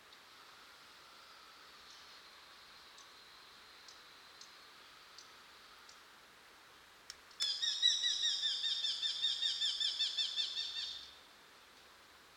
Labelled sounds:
Eurasian Hobby (Falco subbuteo)
- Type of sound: call